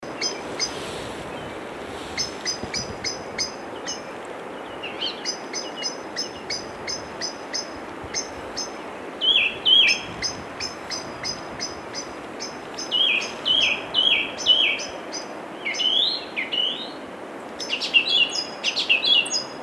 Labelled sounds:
Song Thrush (Turdus philomelos)
- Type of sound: song
- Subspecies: clarkei
- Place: Wassenaarse Slag, Wassenaar, Zuid-Holland, Netherlands
- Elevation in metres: 5
- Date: 2010-04-12 20:53